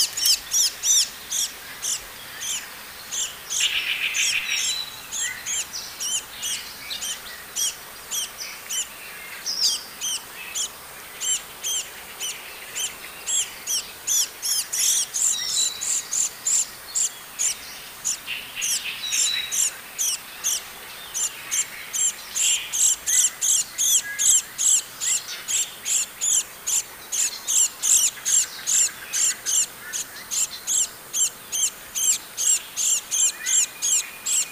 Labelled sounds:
Vermilion Flycatcher (Pyrocephalus obscurus)
- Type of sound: begging call